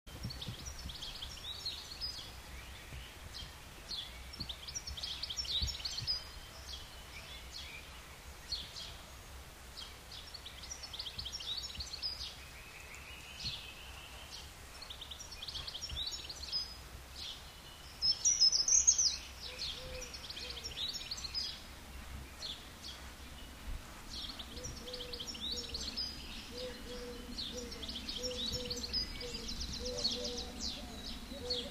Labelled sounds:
European Goldfinch (Carduelis carduelis)
- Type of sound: song
- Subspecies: parva
- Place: dehesa de abajo, puebla del río, sevilla, andalucía, Spain
- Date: 2015-05-14